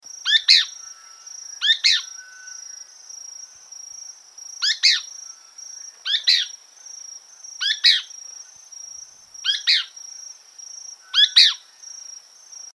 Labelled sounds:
Pale-breasted Spinetail (Synallaxis albescens)
- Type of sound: song
- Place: La Escalera, Bolívar, Venezuela
- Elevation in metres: 1400
- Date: 2009-03-20